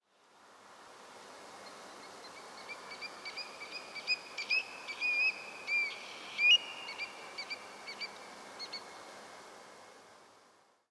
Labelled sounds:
Eurasian Stone-curlew (Burhinus oedicnemus)
- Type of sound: nocturnal flight call
- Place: Tarnos, Landes, Nouvelle-Aquitaine, France
- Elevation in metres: 40
- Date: 2022-04-16 01:45